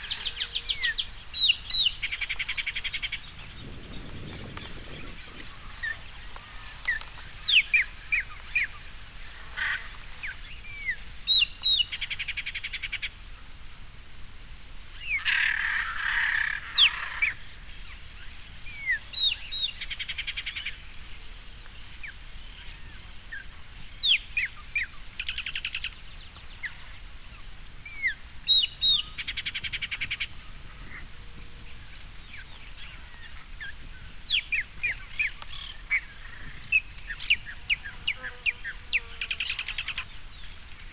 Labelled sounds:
Chopi Blackbird (Gnorimopsar chopi)
- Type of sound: song